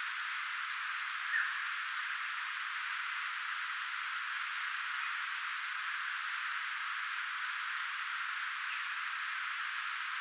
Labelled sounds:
Green-headed Oriole (Oriolus chlorocephalus)
- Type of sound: call